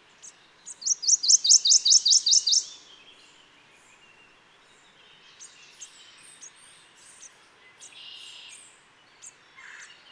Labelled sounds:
Prothonotary Warbler (Protonotaria citrea)